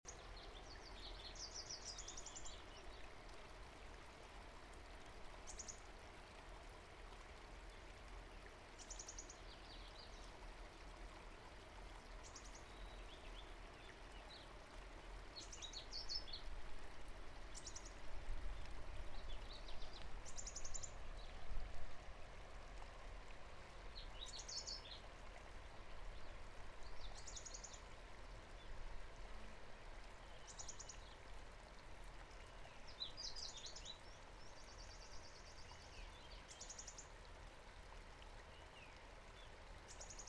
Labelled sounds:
Mrs. Gould's Sunbird (Aethopyga gouldiae)
- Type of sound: call
- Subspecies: dabryii
- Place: Yaan Shi, Sichuan Sheng, China
- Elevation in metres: 1100
- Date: 2016-06-07 16:30